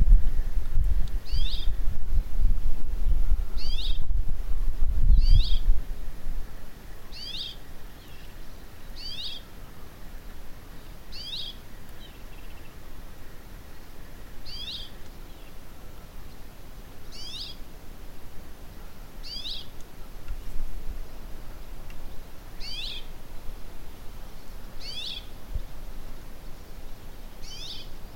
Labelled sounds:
Rock Sparrow (Petronia petronia)
- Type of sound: song